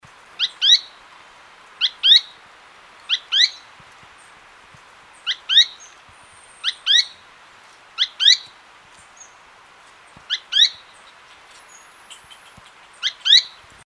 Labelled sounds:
Azara's Spinetail (Synallaxis azarae)
- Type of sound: song
- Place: La Romera, Colombia
- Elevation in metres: 2100
- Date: 2014-03-04